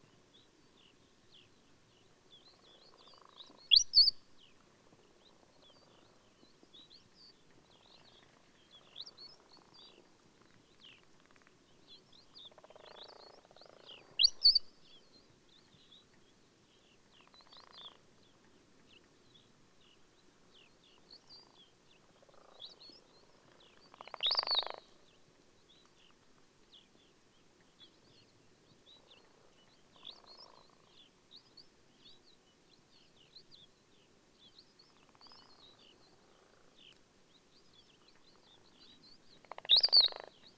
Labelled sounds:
Rufous-naped Lark (Mirafra africana)
- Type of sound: song
- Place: Minyanya plain, North-western province, Zambia
- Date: 2019-09-25 05:30
- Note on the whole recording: Song and wing noise